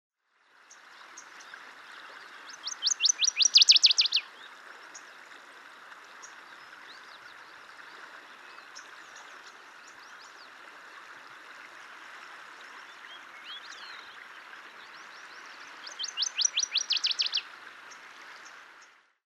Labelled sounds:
Northern Waterthrush (Parkesia noveboracensis)
- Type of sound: song
- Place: Teller road, Nome, Alaska, United States
- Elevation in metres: 10
- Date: 2016-06-01 07:00